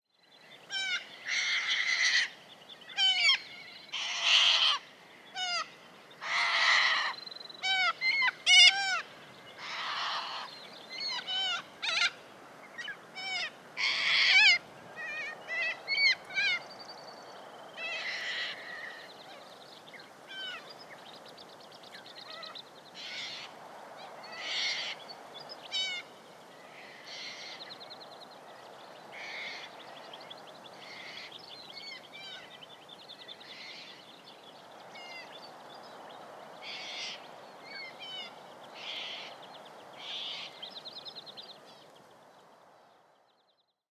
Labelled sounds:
Little Corella (Cacatua sanguinea)
- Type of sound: call
- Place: Paroo Darling National Park, New South Wales, Australia
- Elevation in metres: 120
- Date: 2021-10-02 08:30